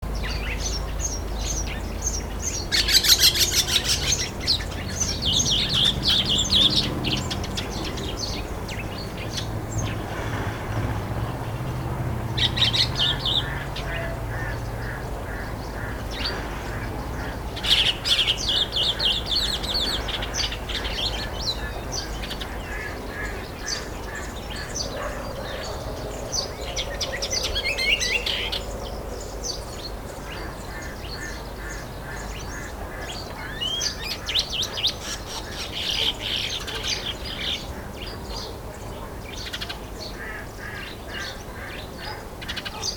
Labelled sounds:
Daurian Starling (Agropsar sturninus)
- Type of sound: call, song
- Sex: male
- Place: Sibirtsevo, Chernigovskiy rayon, Primorskiy kray, Russian Federation
- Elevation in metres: 70
- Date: 2015-05-25 08:00